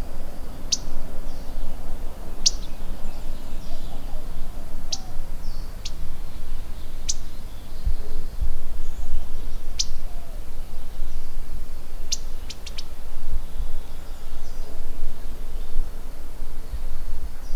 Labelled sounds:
Varied Bunting (Passerina versicolor)
- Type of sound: call